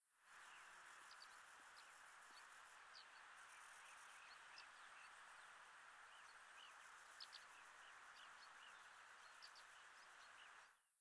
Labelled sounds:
Greater Short-toed Lark (Calandrella brachydactyla)
- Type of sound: flight call
- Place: Siyazan, Azerbaijan
- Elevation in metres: -30
- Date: 2017-10-13 12:30